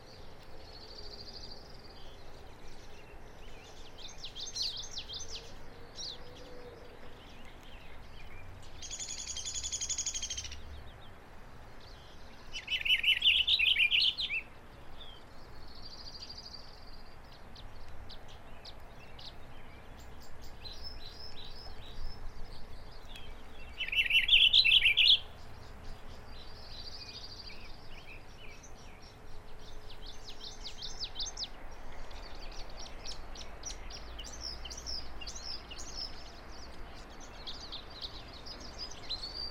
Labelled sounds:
Common Yellowthroat (Geothlypis trichas)
- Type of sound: song